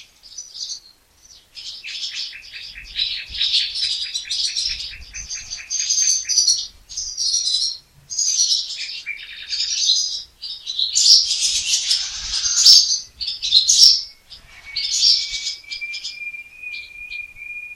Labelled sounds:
Barn Swallow (Hirundo rustica)